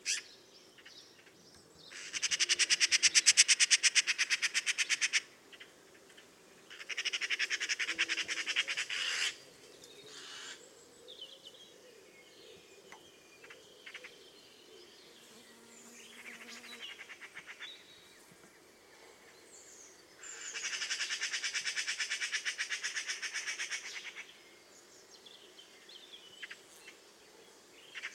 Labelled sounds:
Eurasian Magpie (Pica pica)
- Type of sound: call
- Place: Raizeux, Yvelines, Île-de-France, France
- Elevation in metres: 130
- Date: 2020-06-11 10:00